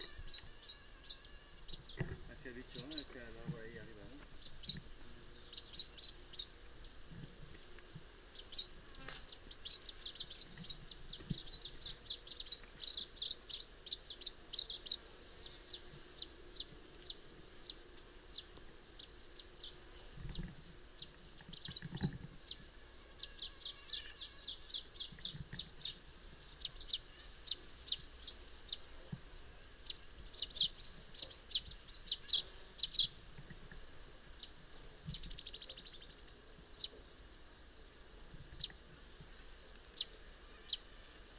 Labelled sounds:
Mangrove Warbler (Setophaga petechia)
- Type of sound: begging call
- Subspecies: rhizophorae
- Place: Topolobampo, Ahome, Sinaloa, Mexico
- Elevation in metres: 0
- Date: 2019-07-12 08:30